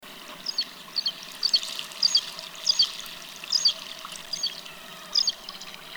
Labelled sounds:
Lesser Crested Tern (Thalasseus bengalensis)
- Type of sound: flight call
- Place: Morjim Beach, North Goa, Goa, India
- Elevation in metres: 0
- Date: 2014-11-30 09:00